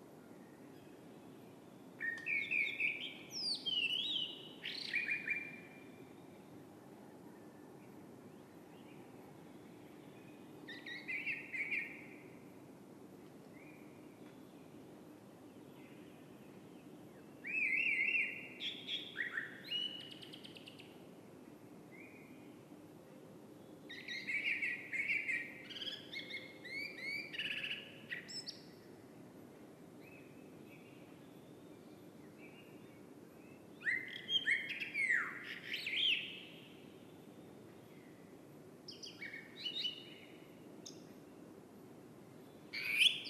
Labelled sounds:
Chinese Blackbird (Turdus mandarinus)